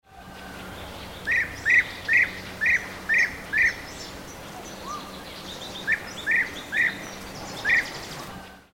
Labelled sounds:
European Bee-eater (Merops apiaster)
- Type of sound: call, flight call
- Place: Langata, Nairobi, Kenya
- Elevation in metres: 1810
- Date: 2014-10-30 07:10
- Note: Calls from a flock of ~ 20 birds overhead